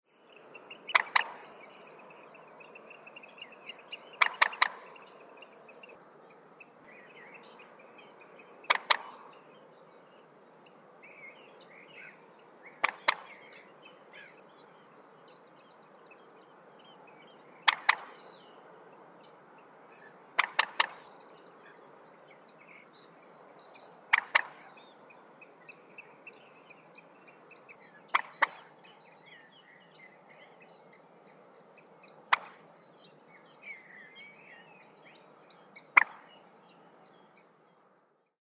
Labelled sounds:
Common Moorhen (Gallinula chloropus)
- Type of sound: Call
- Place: Potteveen, Wilsveen, Leidschendam, ZH, Netherlands
- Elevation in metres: -4
- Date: 2012-05-28 05:05
- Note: Soft duck-calls from ditch. Recording dstance ca 3m. [52.073, 4.413]